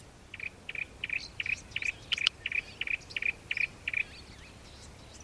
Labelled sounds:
Yellow-breasted Apalis (Apalis flavida)
- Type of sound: song
- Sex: female, male
- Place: Rift Valley Resort, Lake Naivasha, Kenya
- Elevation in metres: 2100
- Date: 2014-12-09 08:00